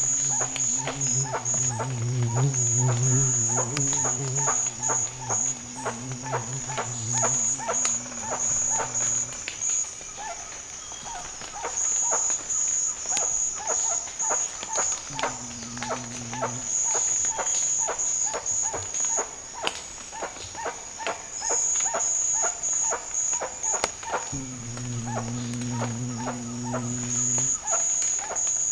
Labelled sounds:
Spix's Guan (Penelope jacquacu)
- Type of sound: call